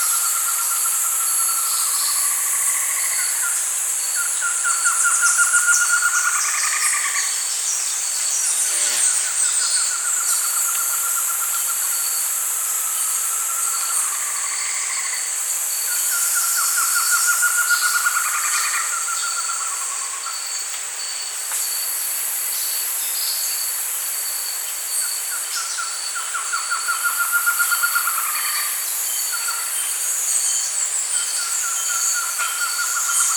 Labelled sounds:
White-tailed Trogon (Trogon chionurus)
- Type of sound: song